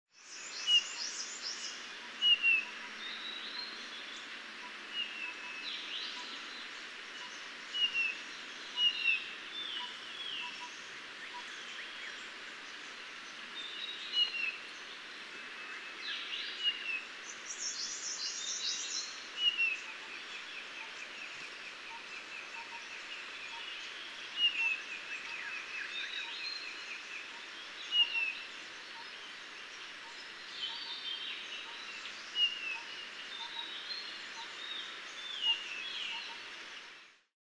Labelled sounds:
Grey-headed Bullfinch (Pyrrhula erythaca)
- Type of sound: call
- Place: Eagle Nest, Lama camp area, Arrunachal Pradesh, India
- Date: 2018-03-30 09:00